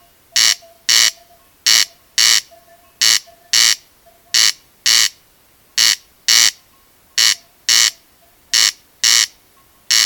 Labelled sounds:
Corn Crake (Crex crex)
- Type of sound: song